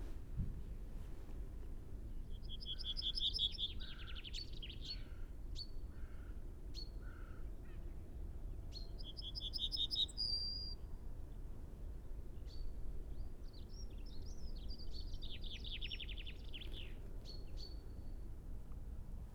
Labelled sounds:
Yellowhammer (Emberiza citrinella)
- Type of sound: song
- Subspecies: citrinella
- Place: Ryedale Ditrict, (near Helperthorpe), North Yorkshire, England, United Kingdom
- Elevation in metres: 80
- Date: 2022-03-08 08:31